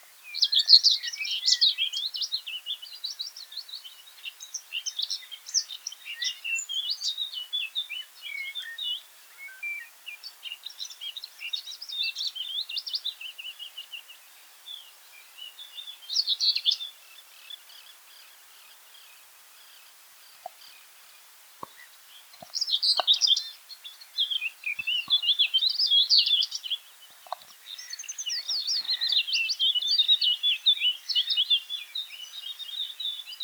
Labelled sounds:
Common Whitethroat (Curruca communis)
- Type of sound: song